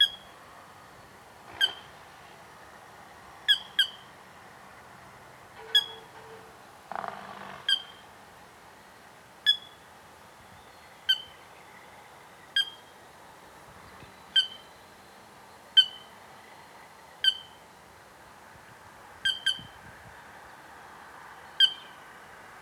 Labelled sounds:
Sora (Porzana carolina)
- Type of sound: call